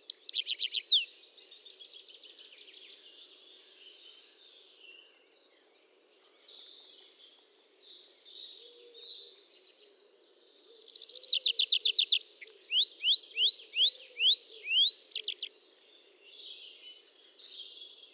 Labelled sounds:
Tree Pipit (Anthus trivialis)
- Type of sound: song